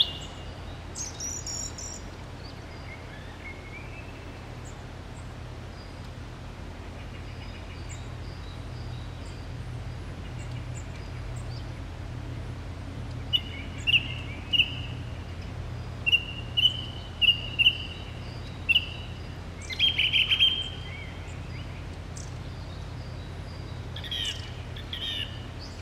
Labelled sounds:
Song Thrush (Turdus philomelos)
- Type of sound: song